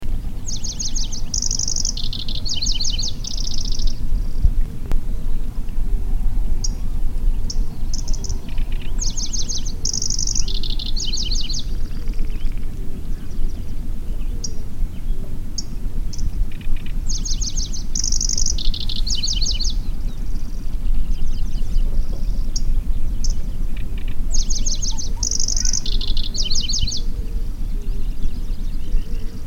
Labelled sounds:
Pallas's Grasshopper Warbler (Helopsaltes certhiola)
- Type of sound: song
- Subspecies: certhiola
- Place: Honghe National Nature Reserve, Heilongjiang, China
- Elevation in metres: 50
- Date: 2012-07-01 04:10
- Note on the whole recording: In tall Phragmites